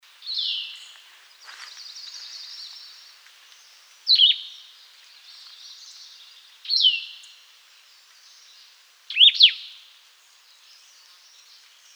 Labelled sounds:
Blue-headed Vireo (Vireo solitarius)
- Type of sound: song
- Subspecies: solitarius
- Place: Moberly Lake Provincial Park, near Chetwynd, British Columbia, Canada
- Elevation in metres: 700
- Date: 2014-06-20 08:49
- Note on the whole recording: 2nd recording today (1st not uploaded); RPB to Plumbeous Vireo scold after it was not very responsive to Blue-headed song